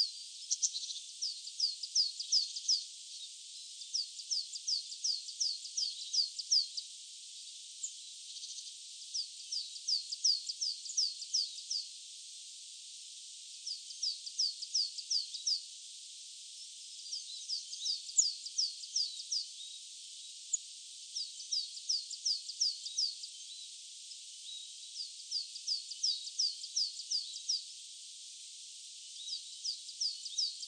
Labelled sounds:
Coal Tit (Periparus ater)
- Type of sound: song